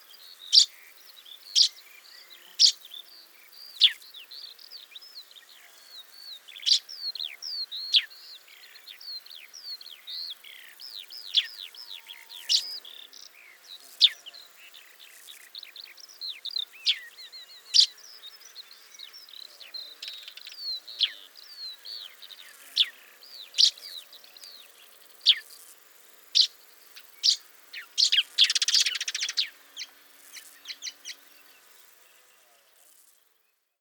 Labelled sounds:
Eurasian Tree Sparrow (Passer montanus)
- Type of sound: call